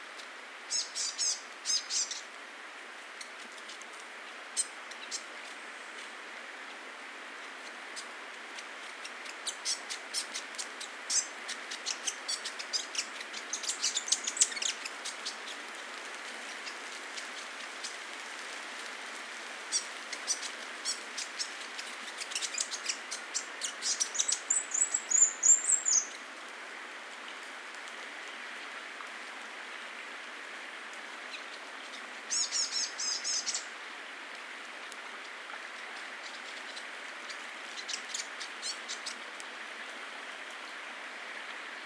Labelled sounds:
New Zealand Fantail (Rhipidura fuliginosa)
- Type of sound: song
- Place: Fiordland National Park, Southland District, Southland, New Zealand
- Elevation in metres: 480
- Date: 2014-01-07 12:00